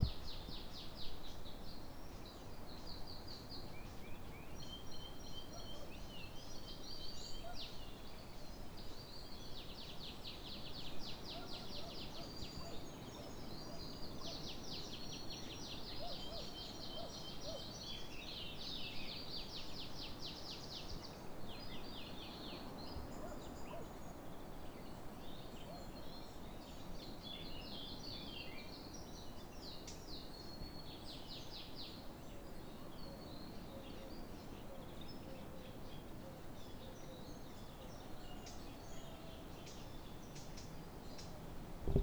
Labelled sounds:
Atlantic Canary (Serinus canaria)
- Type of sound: song
- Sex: male
- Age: adult
- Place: Santo António, Portugal
- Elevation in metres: 20
- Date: 2023-03-31 19:53